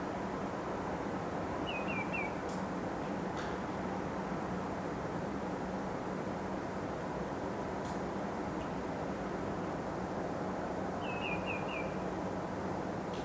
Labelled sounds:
Common Greenshank (Tringa nebularia)
- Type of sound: nocturnal flight call
- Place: Reims, Marne, Grand Est, France
- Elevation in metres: 100
- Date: 2020-10-11 01:00